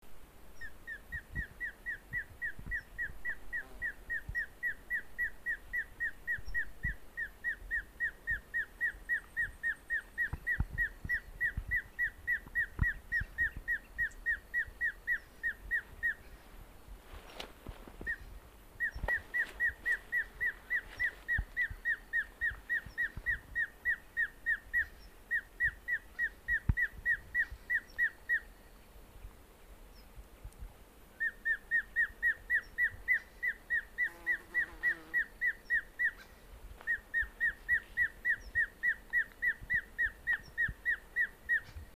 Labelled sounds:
Smoky Bush Tyrant (Myiotheretes fumigatus)
- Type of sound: call
- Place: Cerros del Sira, Peru
- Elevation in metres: 1970
- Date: 2010-08-10 12:35
- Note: After whistled immitation